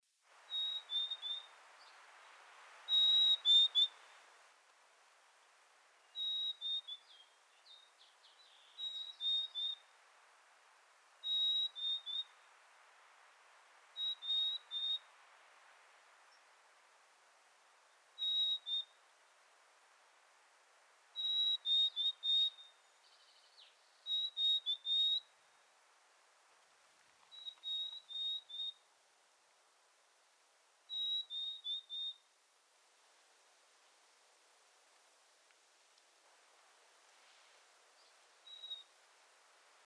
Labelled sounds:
Mountain Chickadee (Poecile gambeli)
- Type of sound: song
- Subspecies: baileyae
- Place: Haiwee Pass, Inyo, California, United States
- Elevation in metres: 2400
- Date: 2000-06-15